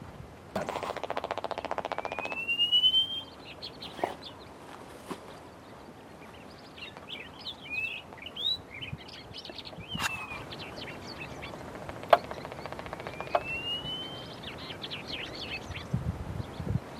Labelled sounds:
Eastern Clapper Lark (Mirafra fasciolata)
- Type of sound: flight call
- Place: Cradock, Stormberg District, Eastern Cape, South Africa
- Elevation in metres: 1200
- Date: 2017-05-20 09:30
- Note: Bird seen displaying and calling high up in the air for a long time